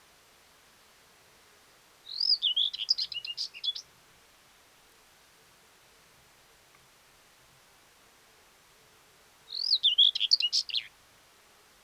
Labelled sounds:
Common Whitethroat (Curruca communis)
- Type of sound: song